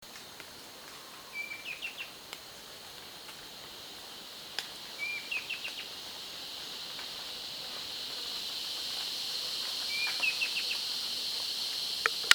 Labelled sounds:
Imeri Warbling Antbird (Hypocnemis flavescens)
- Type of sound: song
- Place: Cerritos, Guaviare, Colombia
- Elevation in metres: 240
- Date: 2017-05-13 13:00